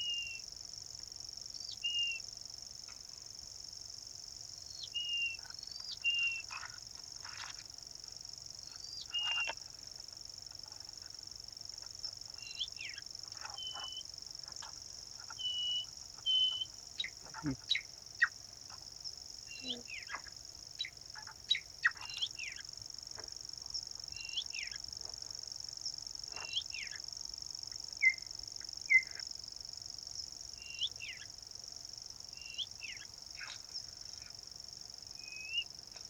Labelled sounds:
Thrush Nightingale (Luscinia luscinia)
- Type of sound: song